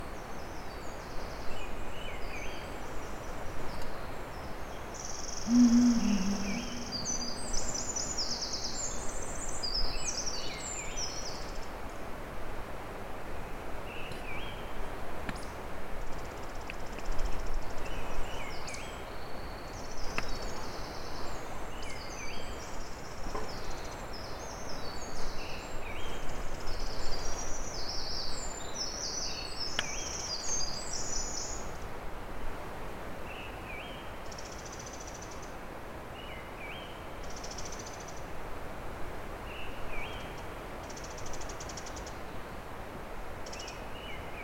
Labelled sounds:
Blakiston's Fish Owl (Bubo blakistoni)
- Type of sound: call
- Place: Oketo-chō, Tokoro-gun, Hokkaidō, Japan
- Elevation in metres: 500
- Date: 2018-05-20 19:00